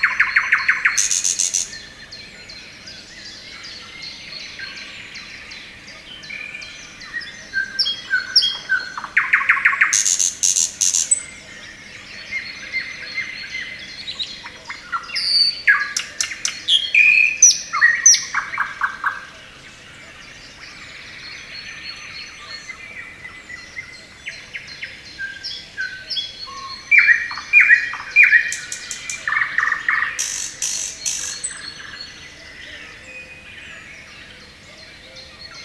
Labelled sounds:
Thrush Nightingale (Luscinia luscinia)
- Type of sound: song